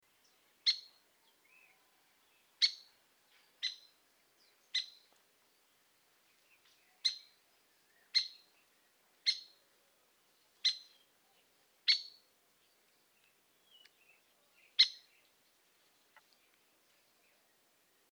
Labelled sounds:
Grey-capped Pygmy Woodpecker (Yungipicus canicapillus)
- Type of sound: call
- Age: adult
- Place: 华东疗养院, Wu Xi Shi, Jiang Su Sheng, China
- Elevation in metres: 30
- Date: 2023-06-02 08:29